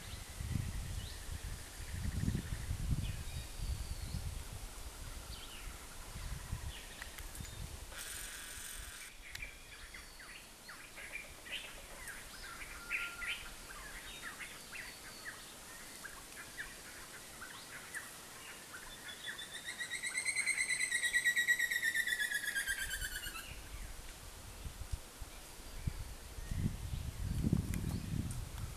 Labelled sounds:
Ivory-billed Woodcreeper (Xiphorhynchus flavigaster)
- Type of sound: song